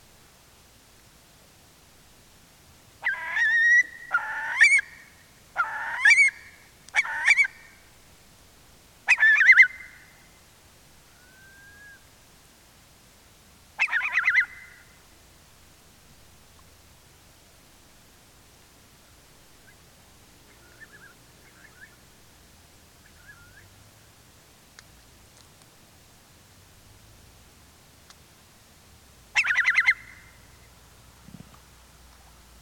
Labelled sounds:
Eurasian Curlew (Numenius arquata)
- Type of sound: call, husky chatter
- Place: Ireland (near Ballyvoge), Cork, County Cork, Ireland
- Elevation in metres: 50
- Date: 2021-08-30 02:00